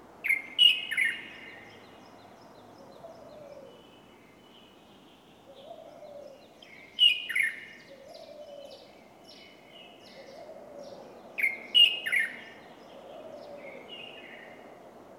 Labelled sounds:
Light-vented Bulbul (Pycnonotus sinensis)
- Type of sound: song